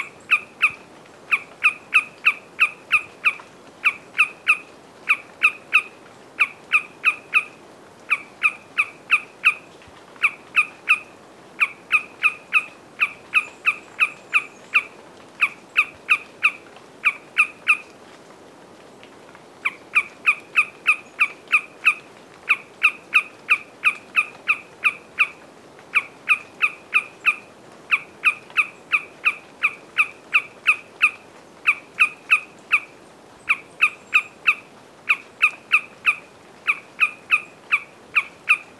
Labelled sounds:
Blackish Tapaculo (Scytalopus latrans)
- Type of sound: song